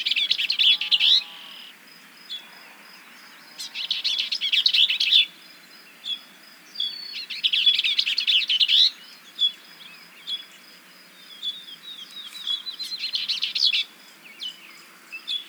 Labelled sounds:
Bell's Vireo (Vireo bellii)
- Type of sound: song